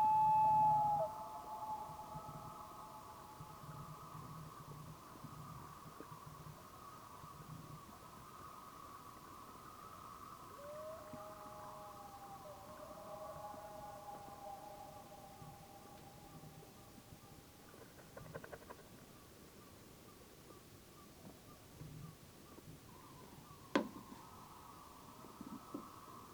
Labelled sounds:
Common Loon (Gavia immer)